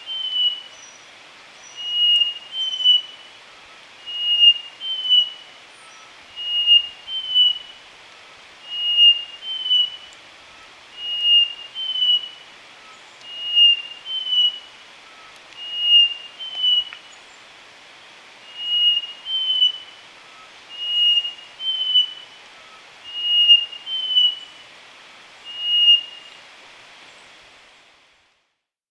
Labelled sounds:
Chestnut-breasted Wren (Cyphorhinus thoracicus)
- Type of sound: song